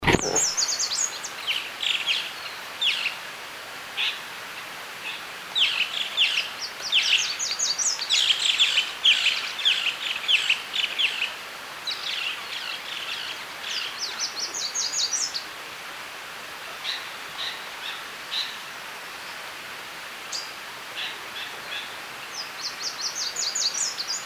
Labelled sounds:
Boat-billed Flycatcher (Megarynchus pitangua)
- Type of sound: song
- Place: La Paz, La Paz, Departamento de La Paz, Honduras
- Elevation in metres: 850
- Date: 2019-12-28 09:00